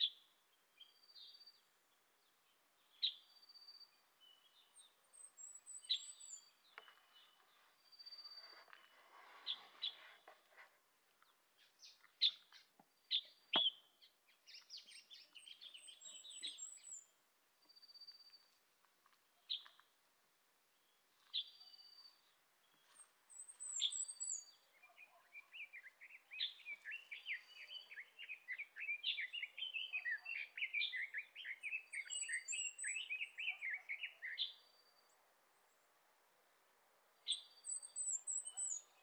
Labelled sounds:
Chestnut-crowned Warbler (Phylloscopus castaniceps)
- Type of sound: song